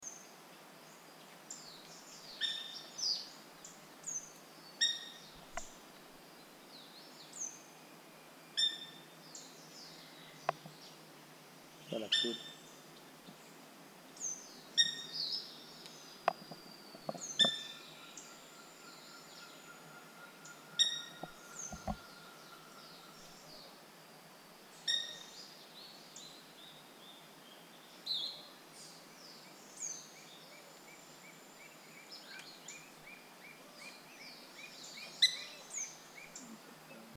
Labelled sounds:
Slaty-breasted Wood Rail (Aramides saracura)
- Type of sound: call
- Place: Monte Alegre, Telêmaco Borba, Paraná, Brazil
- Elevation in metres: 850
- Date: 2013-02-23 06:30
- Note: FNJV 29956 - Casa da Floresta